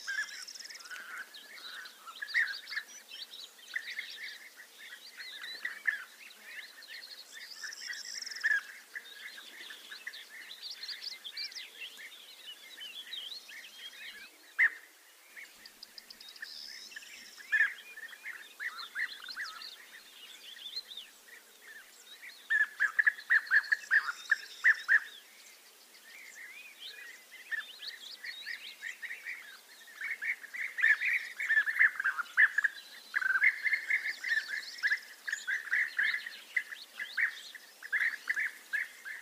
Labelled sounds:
European Bee-eater (Merops apiaster)